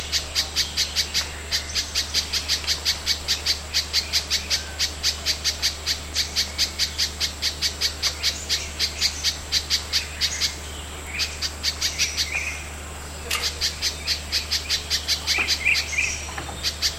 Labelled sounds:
Little Spiderhunter (Arachnothera longirostra)
- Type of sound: call
- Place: Rainforest Discovery Center, Forest Trail, Sepilok, Sandakan, Sabah, Malaysia
- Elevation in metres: 20
- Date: 2015-01-10 10:00